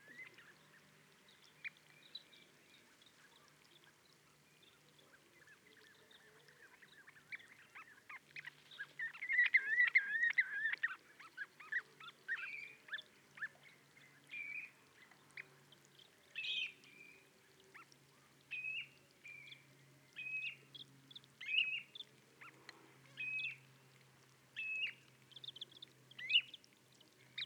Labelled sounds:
Common Ringed Plover (Charadrius hiaticula)